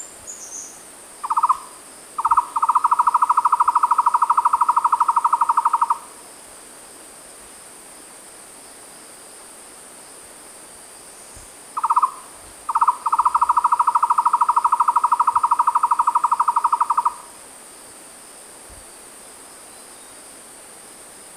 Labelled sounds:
Flame-fronted Barbet (Psilopogon armillaris)
- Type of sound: song